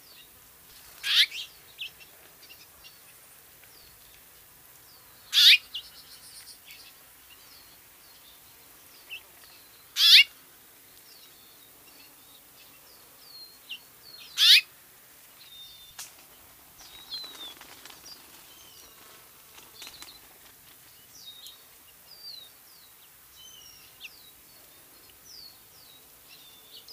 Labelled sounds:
House Finch (Haemorhous mexicanus)